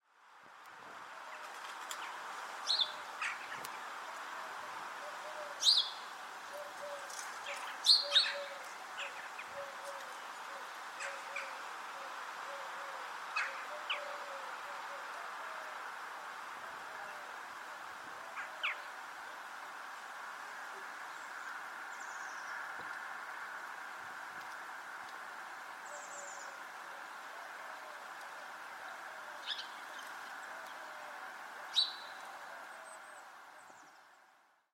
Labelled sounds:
House Sparrow (Passer domesticus)
- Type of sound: call
- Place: Brederolaan, Eindhoven, Noord-Brabant, Netherlands
- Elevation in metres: 20
- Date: 2022-12-26 09:06